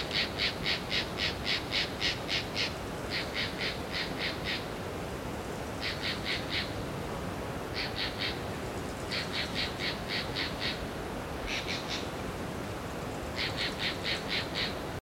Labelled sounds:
Inca Jay (Cyanocorax yncas)
- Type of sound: call